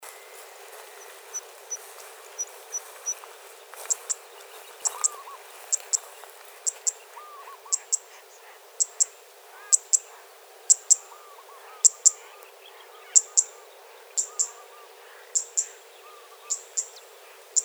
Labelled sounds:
Zitting Cisticola (Cisticola juncidis)
- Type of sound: flight call
- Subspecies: tinnabulans
- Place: Phnom Krom Marsh, nr Siem Reap, Cambodia
- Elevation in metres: 10
- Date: 2013-03-13 07:50
- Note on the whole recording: Flight song over wet rice paddy, the bird doing an undulating circle quite low over the area. Probably one of the individuals on XC157180 or XC157178